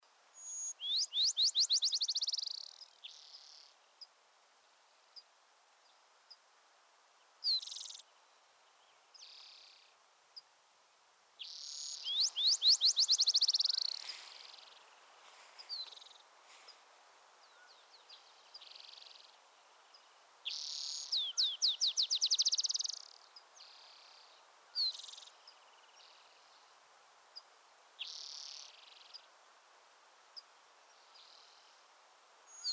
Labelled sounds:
Black-chinned Sparrow (Spizella atrogularis)
- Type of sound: song
- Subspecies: cana
- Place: Santa Ana River Valley, San Bernardino Mountains, United States
- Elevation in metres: 1800
- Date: 2001-06-03 07:05